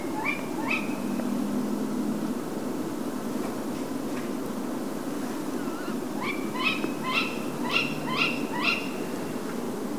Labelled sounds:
Tawny Owl (Strix aluco)
- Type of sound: call
- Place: Norwich, Norfolk, England, United Kingdom
- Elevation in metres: 10
- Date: 2020-08-10 23:05